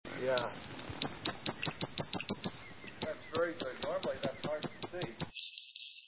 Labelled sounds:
Yellow-lored Tody-Flycatcher (Todirostrum poliocephalum)
- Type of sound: call
- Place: Boraceia Biological Station, SP state, Brazil
- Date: 1997-09-05